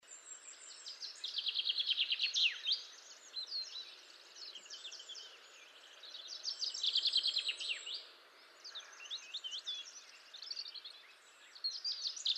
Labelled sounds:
Common Chaffinch (Fringilla coelebs)
- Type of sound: song
- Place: L' Estany, Moianès, Catalunya, Spain
- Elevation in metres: 850
- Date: 2019-03-03 10:00